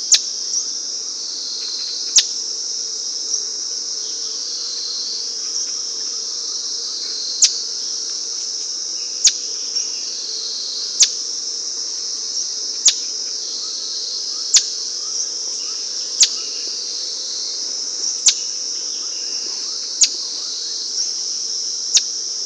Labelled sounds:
Scaly-breasted Cupwing (Pnoepyga albiventer)
- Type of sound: call